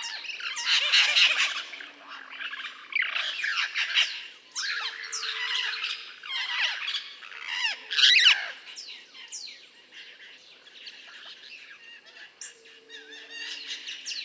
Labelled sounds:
White-fronted Amazon (Amazona albifrons)
- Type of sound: call